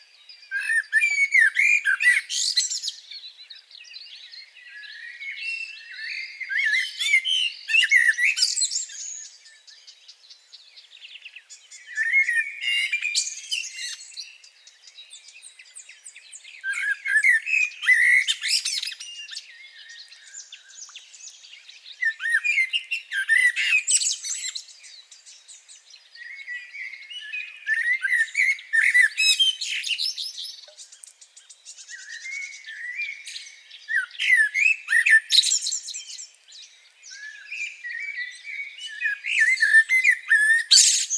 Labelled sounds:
Common Blackbird (Turdus merula)
- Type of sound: song